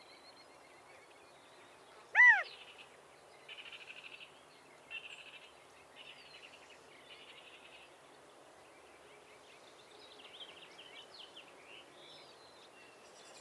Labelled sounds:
California Quail (Callipepla californica)
- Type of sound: call